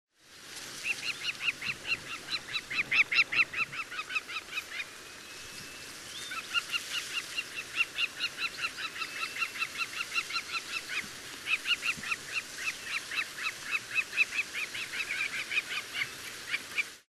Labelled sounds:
Crowned Lapwing (Vanellus coronatus)
- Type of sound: call
- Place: Chelmsford Nature Reserve, Kwazulu-Natal, South Africa
- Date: 2014-10-26 08:00